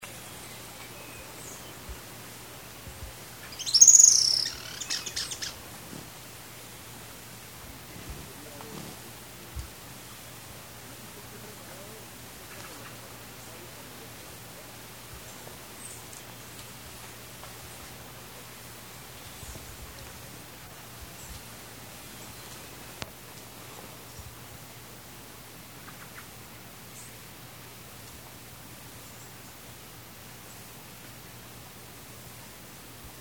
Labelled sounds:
Jelski's Chat-Tyrant (Silvicultrix jelskii)
- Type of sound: call
- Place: Bosque Paja Blanca, Chota, Cajamarca, Peru
- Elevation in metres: 2900
- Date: 2007-08-06 07:00